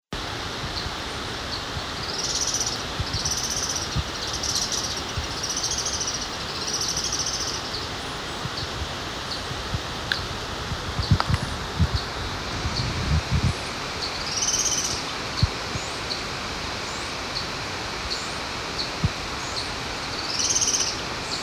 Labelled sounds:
Moss-backed Tanager (Bangsia edwardsi)
- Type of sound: song
- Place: Pichincha: Amagusa, Mashpi, Ecuador
- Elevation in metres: 1240
- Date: 2021-04-23 09:50